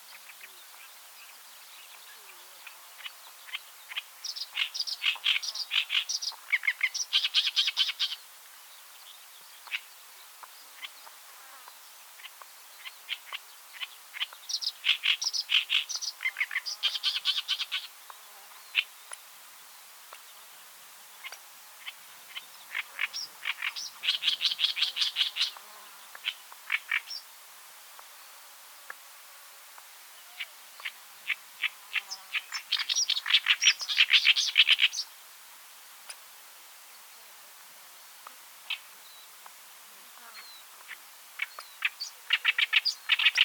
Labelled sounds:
Oriental Reed Warbler (Acrocephalus orientalis)
- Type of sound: song